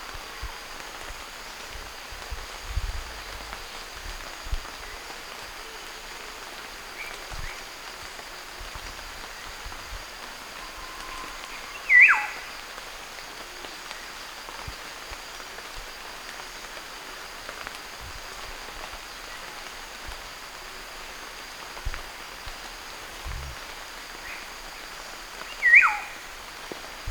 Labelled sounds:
Wetar Oriole (Oriolus finschi)
- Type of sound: song